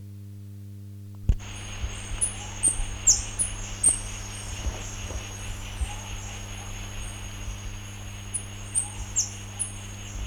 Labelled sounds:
Tooth-billed Hummingbird (Androdon aequatorialis)
- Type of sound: song
- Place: Bilsa Research Station, Ecuador
- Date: 2002-09-08 09:45
- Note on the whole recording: Perch height 2 m. Distance to mike: 10 m. long series pre and post playback by individual at lek (?); male-male aggression followed song. Habitat: Evergreen foothill forest. Ref: EC05A188